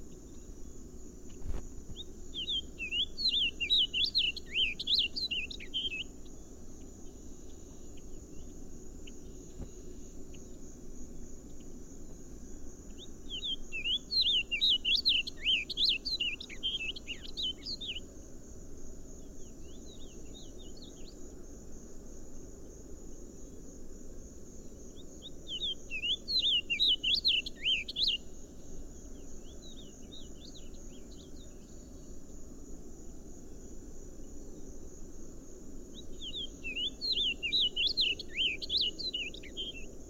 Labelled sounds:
Grey-crowned Yellowthroat (Geothlypis poliocephala)
- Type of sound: song